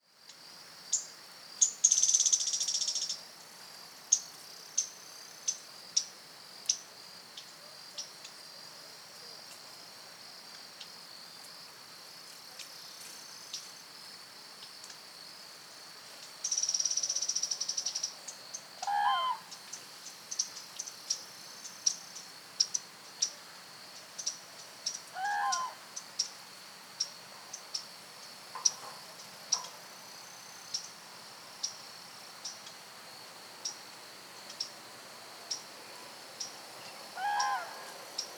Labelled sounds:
Cetti's Warbler (Cettia cetti)
- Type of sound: call
- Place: Yumurtalık Lagünleri Milli Parkı (Halep çamı ormanı), Adana, Turkey
- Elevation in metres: 0
- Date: 2020-12-13 15:20